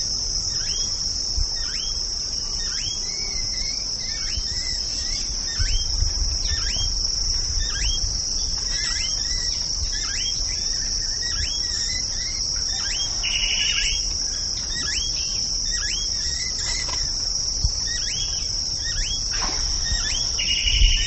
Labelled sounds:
Green-backed Becard (Pachyramphus viridis)
- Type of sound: call
- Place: Pilcomayo, Formosa, Argentina
- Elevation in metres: 80
- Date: 2018-04-20 09:00